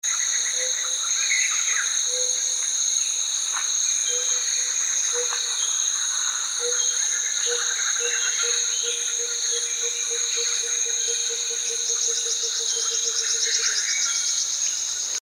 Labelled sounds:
Blue-headed Wood Dove (Turtur brehmeri)
- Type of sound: song
- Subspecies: brehmeri
- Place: Campo Ma'an Reserve, Cameroon
- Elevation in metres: 100
- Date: 2012-03-26
- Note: singing from lower middle canopy though the bird was not seen, notice the trailing finish